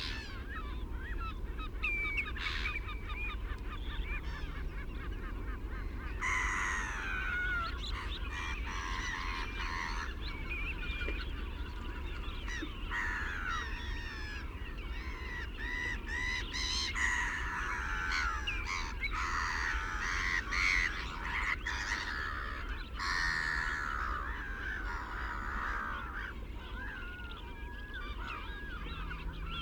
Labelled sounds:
Black-headed Gull (Chroicocephalus ridibundus)
- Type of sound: call